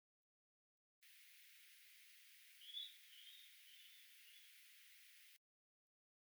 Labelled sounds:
Water Rail (Rallus aquaticus)
- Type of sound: nocturnal flight call
- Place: Poznań, Poznań, wielkopolskie, Poland
- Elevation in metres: 80
- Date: 2020-04-06 01:00
- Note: high pass filter 2 kHz, 48 dB